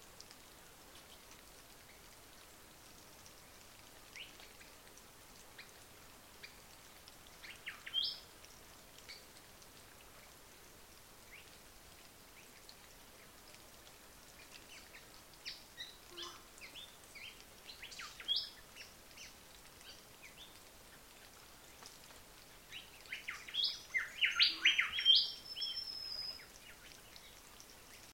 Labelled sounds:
Mangrove Golden Whistler (Pachycephala melanura)
- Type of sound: song